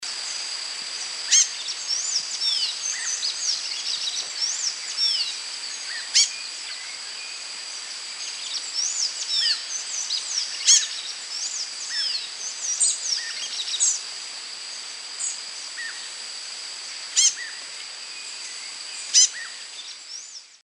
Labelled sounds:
Rufous-headed Tanager (Hemithraupis ruficapilla)
- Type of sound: Call
- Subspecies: ruficapilla
- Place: Reserva Biológica A. Ruschi, ES, Brazil
- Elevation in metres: 750
- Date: 1997-11-09 09:01